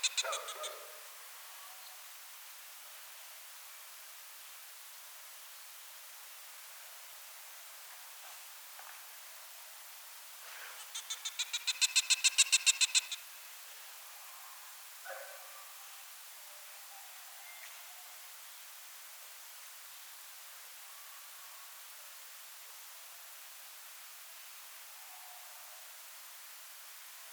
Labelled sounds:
Cooper's Hawk (Accipiter cooperii)